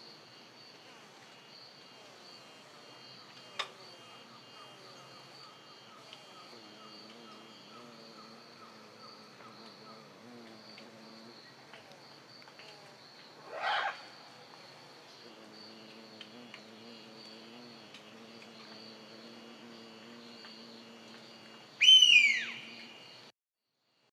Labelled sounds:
Grey-lined Hawk (Buteo nitidus)
- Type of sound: song